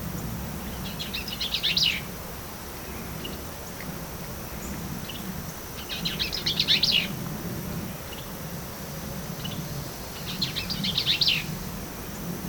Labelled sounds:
Bell's Vireo (Vireo bellii)
- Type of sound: song
- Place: Patagonia Roadside Rest Area, Patagonia, AZ, United States
- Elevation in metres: 1200
- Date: 2015-09-08 09:20
- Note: Recording amplified 16x. Singing from dense tree canopy